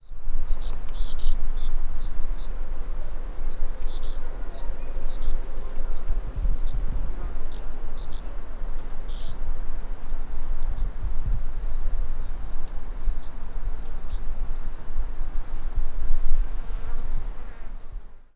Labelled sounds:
Black Redstart (Phoenicurus ochruros)
- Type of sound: call
- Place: Coudols, France
- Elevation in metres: 500
- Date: 2012-08-08